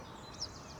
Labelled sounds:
Western Yellow Wagtail (Motacilla flava)
- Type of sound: flight call
- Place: Wijk bij Duurstede, Wijk bij Duurstede, Utrecht, Netherlands
- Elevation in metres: 4
- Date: 2020-04-17 8:19
- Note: Flight call; two individuals passing during spring migration. Olympus LS12 with 2 Primo EM172 mics